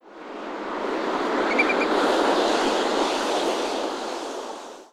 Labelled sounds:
Hudsonian Whimbrel (Numenius hudsonicus)
- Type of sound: call
- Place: Oso Flaco Lake, Nipomo, California, United States
- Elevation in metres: 0
- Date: 2014-05-04 09:00